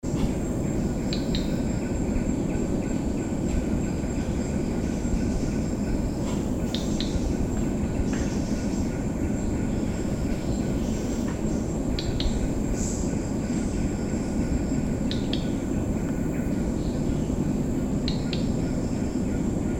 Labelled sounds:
Siberian Blue Robin (Larvivora cyane)
- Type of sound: call
- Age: adult
- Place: Rifle Range Link, CCNR, Singapore
- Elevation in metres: 50
- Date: 2019-11-11 08:00